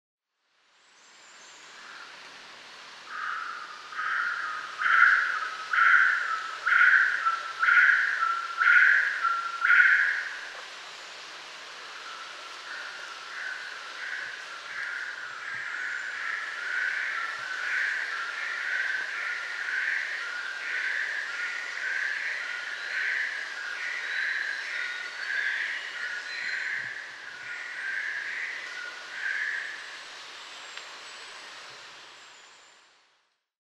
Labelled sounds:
Crimson-headed Partridge (Haematortyx sanguiniceps)
- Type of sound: song
- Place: Mount Kinabalu lower slopes, Sabah, Borneo, Malaysia
- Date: 2017-02-05 06:45